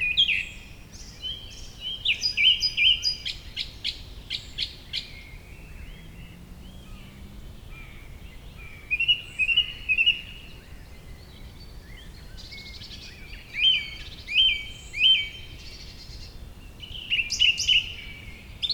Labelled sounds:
Song Thrush (Turdus philomelos)
- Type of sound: song